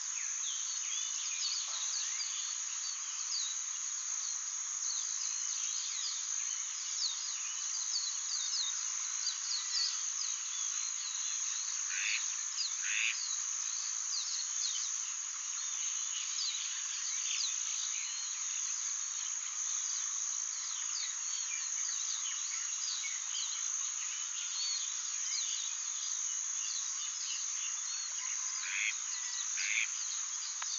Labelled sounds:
Hawaiian Duck (Anas wyvilliana)
- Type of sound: call